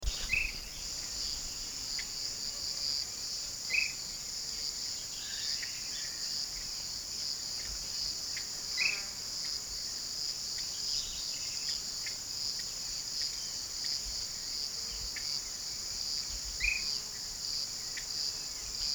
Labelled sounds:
Short-crested Flycatcher (Myiarchus ferox)
- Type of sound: song
- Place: Aguara Nu, Paraguay
- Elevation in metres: 440
- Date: 1997-12-03
- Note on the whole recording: Previously published on AVoCet as AV8147. Certainty: 100%. ID determined by: not specifically indicated; recordist normally sees birds recorded and indicates if any question; matches XC cuts. Habitat: small wood in cerrado. could be calls